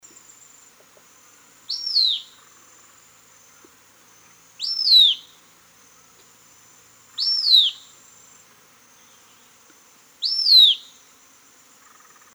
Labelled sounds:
Stripe-backed Antbird (Myrmorchilus strigilatus)
- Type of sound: call
- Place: Boa Nova, BA - dry forest, Brazil
- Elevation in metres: 650
- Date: 1999-05-11 15:54
- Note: in scrubby undergrowth beside track